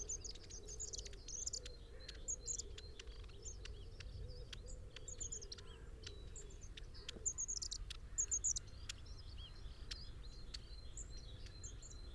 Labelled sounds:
Long-tailed Tit (Aegithalos caudatus)